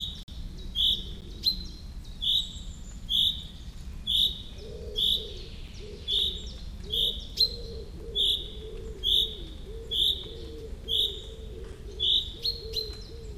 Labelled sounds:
Common Chaffinch (Fringilla coelebs)
- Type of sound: call
- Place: Bindow-Süd (near Heidesee), Brandenburg, Germany
- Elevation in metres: 40
- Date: 2014-07-10 06:25